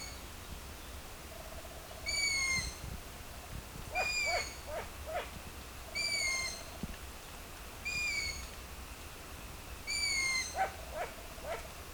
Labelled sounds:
Long-eared Owl (Asio otus)